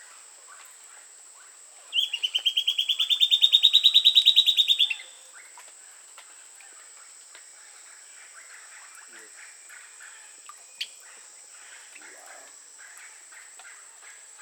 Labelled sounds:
Silvered Antbird (Sclateria naevia)
- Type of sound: song